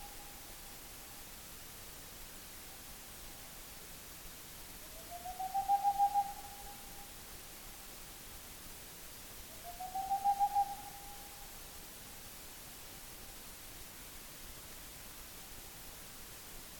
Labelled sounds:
Boreal Owl (Aegolius funereus)
- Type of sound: song